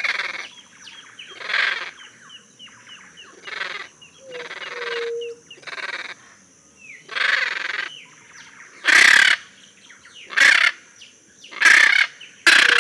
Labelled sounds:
Hyacinth Macaw (Anodorhynchus hyacinthinus)
- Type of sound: call